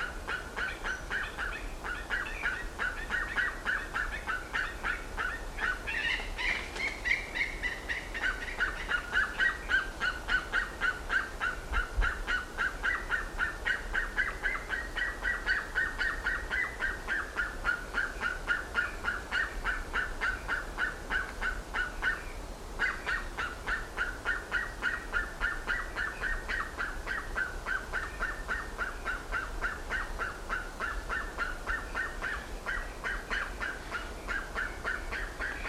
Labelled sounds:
Andean Guan (Penelope montagnii)